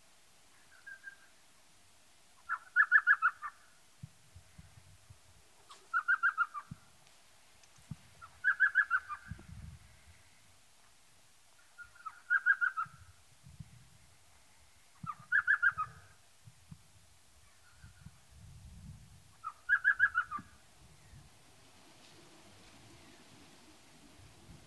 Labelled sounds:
Elf Owl (Micrathene whitneyi)
- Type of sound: song